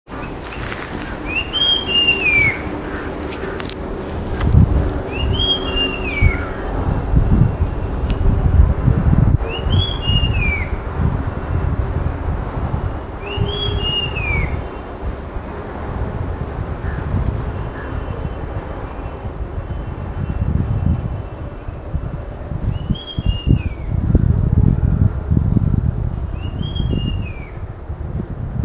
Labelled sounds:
Puff-throated Babbler (Pellorneum ruficeps)
- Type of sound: call
- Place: Munnar, Kerala, India
- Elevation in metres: 1500
- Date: 2012-12-10 06:04